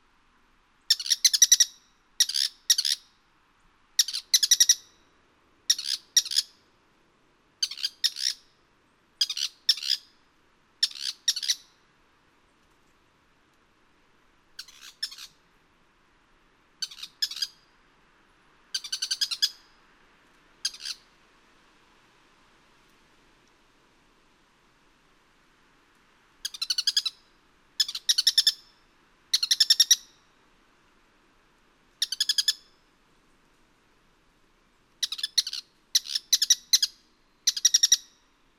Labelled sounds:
Streak-breasted Treehunter (Thripadectes rufobrunneus)
- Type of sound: song